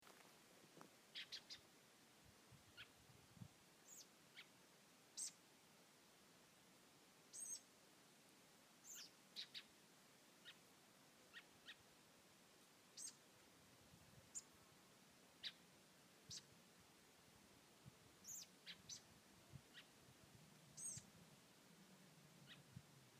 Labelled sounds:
American Robin (Turdus migratorius)
- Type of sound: call
- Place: Eldorado Canyon, Lyon County, Nevada, United States
- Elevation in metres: 1500
- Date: 2015-06-23 12:30